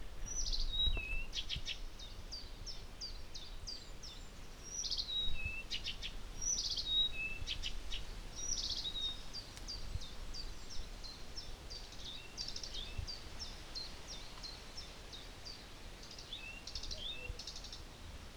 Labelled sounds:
Blyth's Reed Warbler (Acrocephalus dumetorum)
- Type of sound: song
- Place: Gmina Przemęt (near Bucz), wolsztyński, Wielkopolskie, Poland
- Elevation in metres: 60
- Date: 2020-06-17 11:30